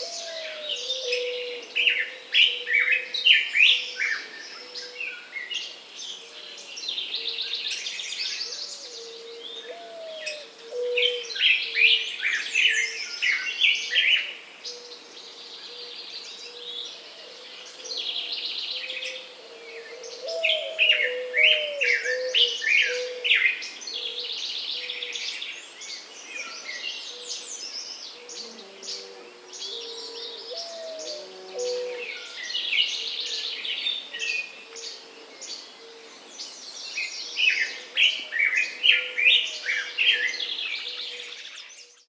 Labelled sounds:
Baltimore Oriole (Icterus galbula)
- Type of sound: song